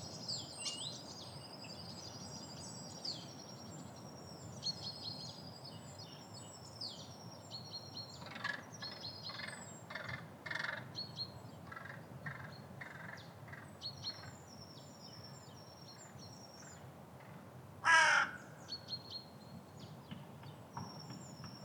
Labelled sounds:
Carrion Crow (Corvus corone)
- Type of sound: call
- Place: Bobingen / Schwettinger -in Bayern, Germany
- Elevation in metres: 516
- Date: 2022-03-13